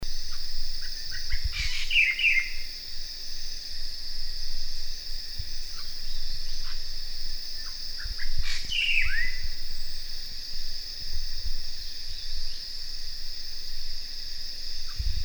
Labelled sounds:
Northern Golden Bulbul (Hypsipetes longirostris)
- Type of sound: call
- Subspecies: harterti
- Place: Kokolomboi, Peleng - site 2 above village, Indonesia
- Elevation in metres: 800
- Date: 2011-06-28 11:05